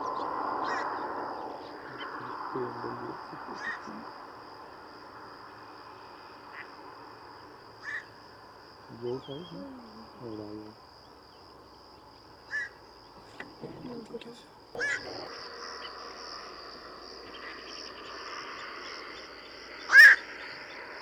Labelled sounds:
Black-crowned Night Heron (Nycticorax nycticorax)
- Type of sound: flight call